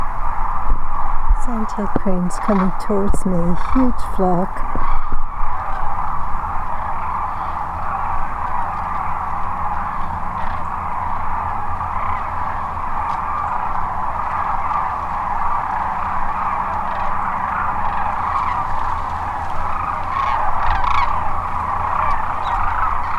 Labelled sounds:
Sandhill Crane (Antigone canadensis)
- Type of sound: call, flight call
- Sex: female, male, uncertain
- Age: adult, juvenile
- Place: Rowe Sanctuary (near Gibbon), Buffalo County, Nebraska, United States
- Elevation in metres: 650
- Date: 2022-03-16 12:00
- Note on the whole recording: Unmodified recording. Flock of 1000s of Sandhill Cranes flying up from the Platte River (in the distance) towards me